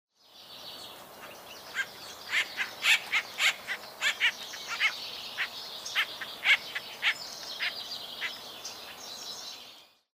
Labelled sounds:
Acorn Woodpecker (Melanerpes formicivorus)
- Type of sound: call
- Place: Hollenbeck Canyon Trail, Jamul, San Diego County, California, United States
- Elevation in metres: 240
- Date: 2012-03-21 09:36